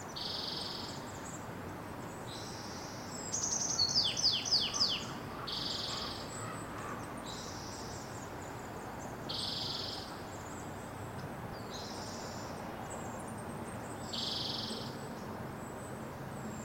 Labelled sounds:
Bewick's Wren (Thryomanes bewickii)
- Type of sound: call